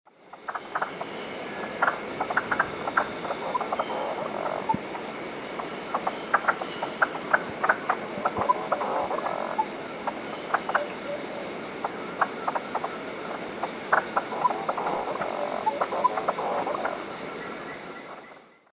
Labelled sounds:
Musician Wren (Cyphorhinus arada)
- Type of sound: call, subsong
- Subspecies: salvini
- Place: Loreto: 'Cushabatay Camp 2', ca. 79 km WNW of Contanama, Peru
- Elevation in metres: 475
- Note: Moore et al. 2013: Bird Sounds of Ecuador DVD Group. 350-600 m